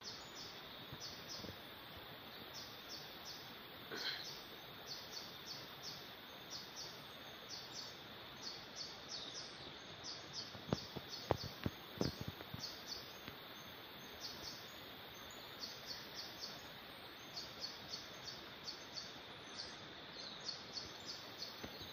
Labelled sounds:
Loveridge's Sunbird (Cinnyris loveridgei)
- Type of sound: call
- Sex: male
- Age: adult
- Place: Uluguru Mts, nr Bunduki, Morogoro Region, Tanzania
- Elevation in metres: 1400
- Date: 2023-04-14 15:43